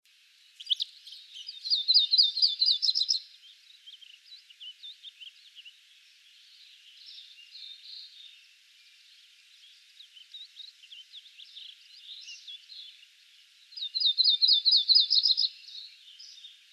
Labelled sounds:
Audubon's Warbler (Setophaga auduboni)
- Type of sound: song
- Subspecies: auduboni
- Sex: male
- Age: adult
- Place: Provo River Valley, Wasatch County, Utah, United States
- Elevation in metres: 2400
- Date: 2018-06-16 05:18
- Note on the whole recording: from a semi-exposed perch high on a dead conifer; another rising pitch song, and without much falloff in volume; S. a. memorabilis of some taxonomies; Shady Dell Campground